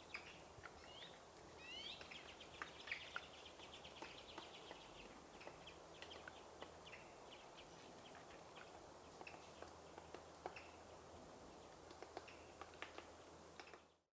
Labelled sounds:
Black-backed Woodpecker (Picoides arcticus)